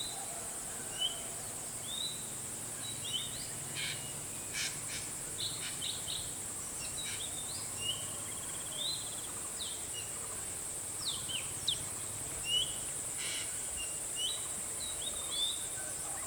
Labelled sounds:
Ashy Drongo (Dicrurus leucophaeus)